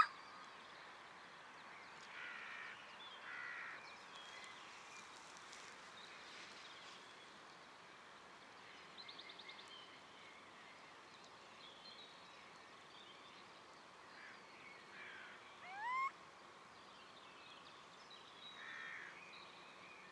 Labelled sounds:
Little Owl (Athene noctua)